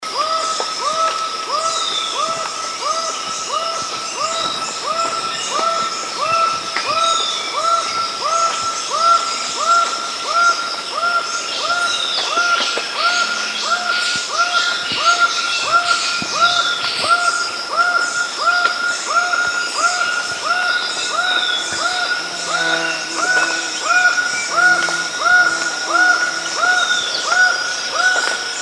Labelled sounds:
Laughing Falcon (Herpetotheres cachinnans)
- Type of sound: song
- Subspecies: cachinnans
- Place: Finca Cuatro Rios, San Miguel de Los Bancos, Pichincha, Ecuador
- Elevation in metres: 800
- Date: 2000-12-19 06:30
- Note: ssp:fulvescens, included in nominate, WPV